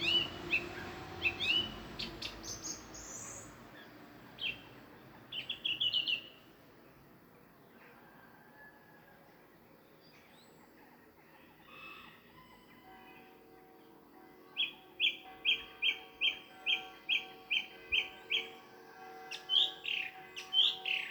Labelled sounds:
Song Thrush (Turdus philomelos)
- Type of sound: song